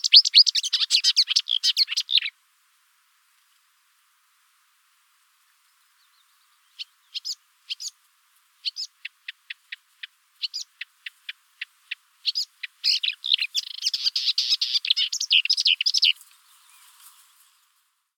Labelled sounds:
Marsh Warbler (Acrocephalus palustris)
- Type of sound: song